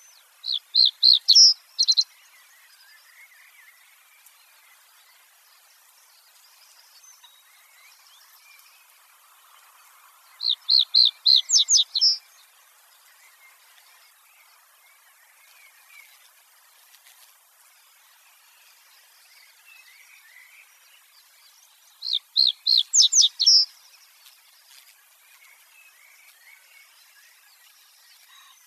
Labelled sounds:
Common Reed Bunting (Emberiza schoeniclus)